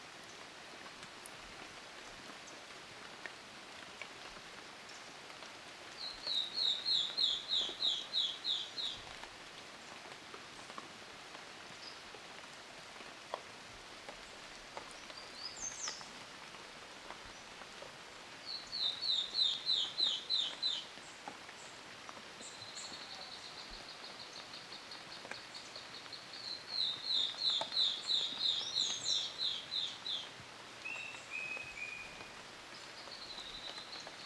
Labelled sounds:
Star-throated Antwren (Rhopias gularis)
- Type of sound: song
- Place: Joinville, Santa Catarina, Brazil
- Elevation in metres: 40
- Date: 2018-10-12 07:00